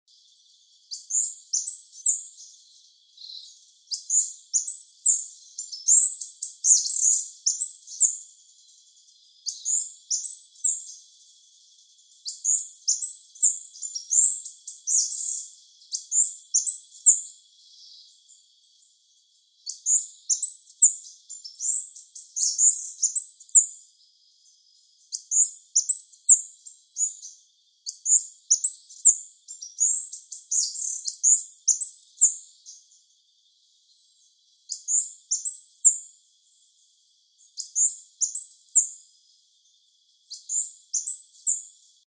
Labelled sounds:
Black-headed Brushfinch (Arremon atricapillus)
- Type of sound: song
- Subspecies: atricapillus
- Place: RNA Arrierito Anioqueño, Colombia
- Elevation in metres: 1500
- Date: 2013-03-20